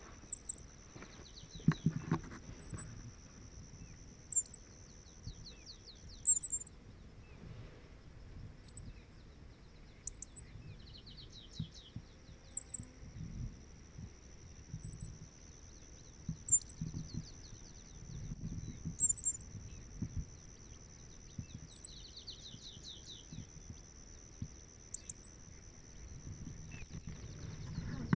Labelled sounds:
Black-masked Finch (Coryphaspiza melanotis)
- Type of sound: song
- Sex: male
- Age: adult
- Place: Parque Nacional da Serra da Canastra, São Roque de Minas, Minas Gerais, Brazil
- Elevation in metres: 1400
- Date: 2024-01-05 07:00